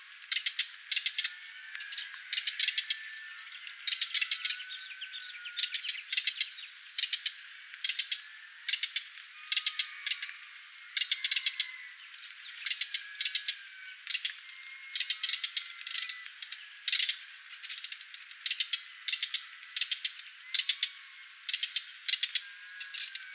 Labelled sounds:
Malagasy Brush Warbler (Nesillas typica)
- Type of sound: call
- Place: Moramanga, Toamasina, Madagascar
- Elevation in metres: 950
- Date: 2015-11-13 06:00